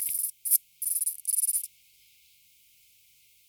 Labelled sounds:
Large Saw-tailed Bush-cricket (Polysarcus denticauda)
- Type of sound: calling song
- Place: Lazio, Mt. Terminillio bei Rieti ., Italy
- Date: 1978-08-16 11:50